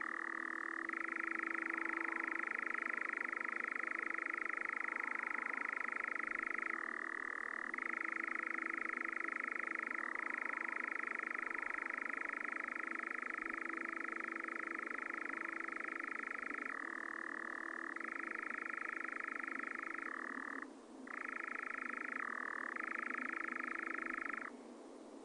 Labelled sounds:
European Nightjar (Caprimulgus europaeus)
- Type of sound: song